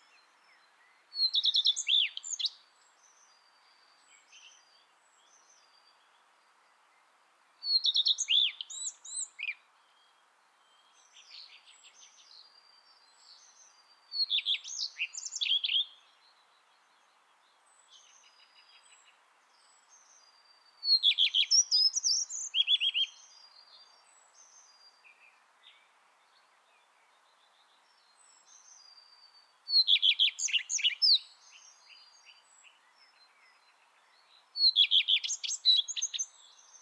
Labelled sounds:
Common Redstart (Phoenicurus phoenicurus)
- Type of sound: song